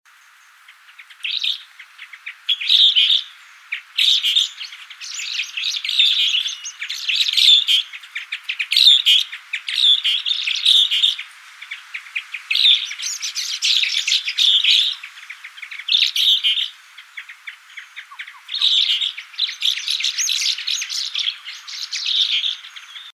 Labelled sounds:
Malagasy Bulbul (Hypsipetes madagascariensis)
- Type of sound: call
- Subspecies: madagascariensis
- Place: Berenty Private Reserve, Madagascar
- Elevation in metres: 30
- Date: 2012-11-05